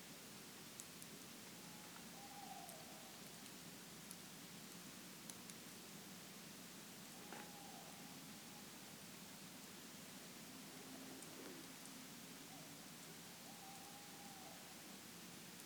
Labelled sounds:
Tawny Owl (Strix aluco)
- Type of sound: song